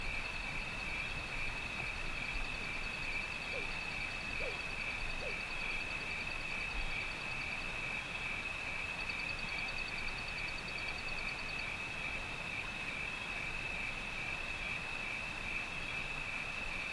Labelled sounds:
Mottled Owl (Strix virgata)
- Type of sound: song
- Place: La Playa de Belen, ANUC Los Estoraques, Sector Piritama, Norte de Santander, Colombia
- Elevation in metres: 1650
- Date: 2005-06-26 19:55